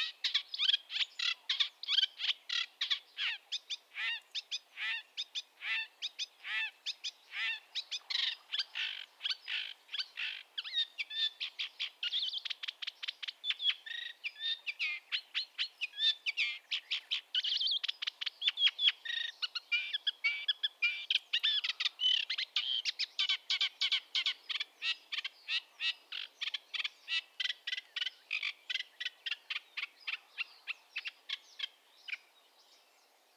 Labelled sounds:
Eurasian Reed Warbler (Acrocephalus scirpaceus)
- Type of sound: song